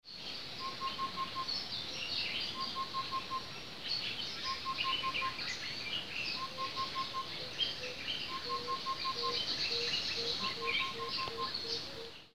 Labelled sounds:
White-spotted Flufftail (Sarothrura pulchra)
- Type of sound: song
- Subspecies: centralis
- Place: Madende Creek, Busia County, Kenya
- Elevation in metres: 1200
- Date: 2017-12-03 12:00